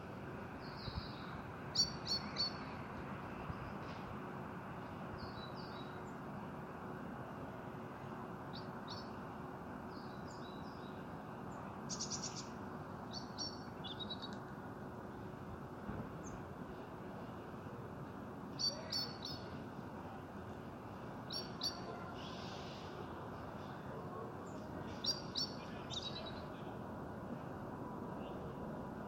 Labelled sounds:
Common Blackbird (Turdus merula)